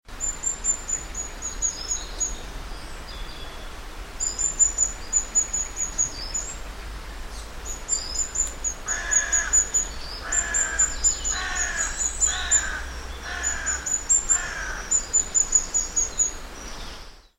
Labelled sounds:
Common Firecrest (Regulus ignicapilla)
- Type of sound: call, chamada de contacto mentras remexe nas ponliñas dun carballo
- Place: Sisalde, Ames, A Coruña, Galicia, Spain
- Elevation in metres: 30
- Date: 2020-06-18 10:00